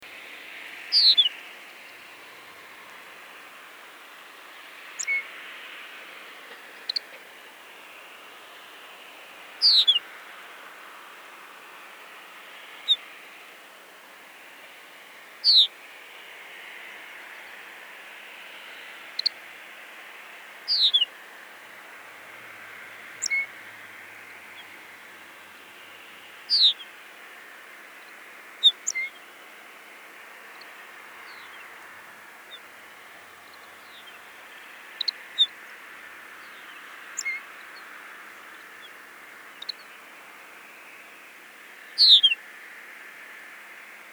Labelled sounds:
Lapland Longspur (Calcarius lapponicus)
- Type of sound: call
- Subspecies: alascensis
- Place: Safety Sound, Nome Census Area, Alaska, United States
- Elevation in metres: 0
- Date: 2015-06-02 13:22